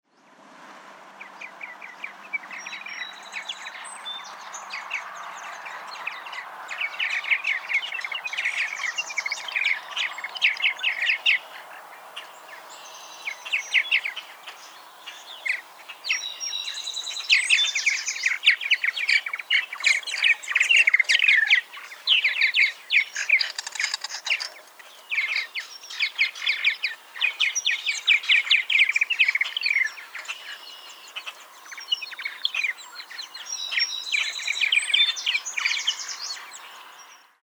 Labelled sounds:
Purple Martin (Progne subis)
- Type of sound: call, flight call
- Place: Baie-du-Febvre, Nicolet-Yamaska, Québec, Canada
- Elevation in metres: 10
- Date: 2017-05-27 06:16